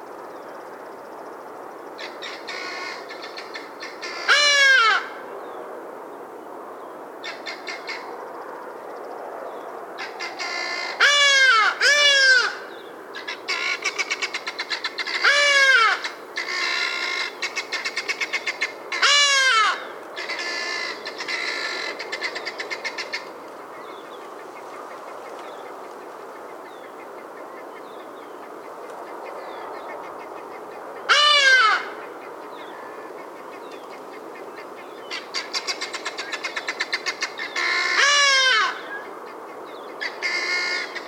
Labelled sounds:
Hadada Ibis (Bostrychia hagedash)
- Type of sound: call